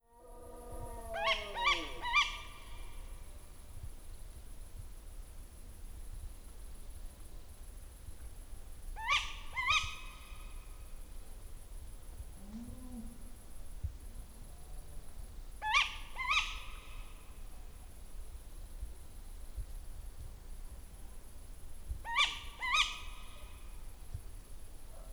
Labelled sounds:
Tawny Owl (Strix aluco)
- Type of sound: call, song
- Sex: female, male
- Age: adult
- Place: Comarca Vaqueira (near Tamallanes), Asturias, Principado de Asturias, Spain
- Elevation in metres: 750
- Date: 2023-09-27 00:18
- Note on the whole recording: Calls of a female, joined by a singing male. You can hear the bellowing of male Cervus elaphus and when the male tawny owl starts singing it seems that you can hear the fight between two male deer